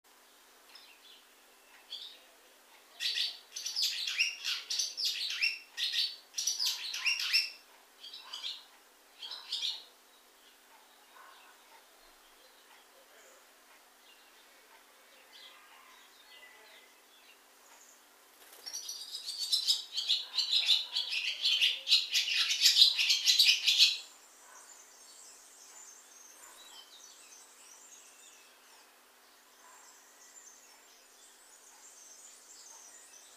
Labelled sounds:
Barn Swallow (Hirundo rustica)
- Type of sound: call, flight call, song
- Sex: female, male
- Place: chiclana, cádiz, andalucía, Spain
- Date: 2017-02-27
- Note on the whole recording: Construyendo el nido. Esta pareja cría en la lámpara del salón de una amiga, y es el segundo año que lo hacen allí. El hábitat es una serie de casas dispersas intercaladas con fragmentos de campo